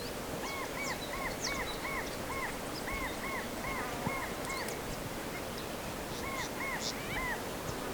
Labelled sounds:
African Jacana (Actophilornis africanus)
- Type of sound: call
- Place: Kilombero river (sailing on the river), near Ifakara bridge, Ulanga, Morogoro Region, Tanzania
- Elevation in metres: 245
- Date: 2019-06-29 13:59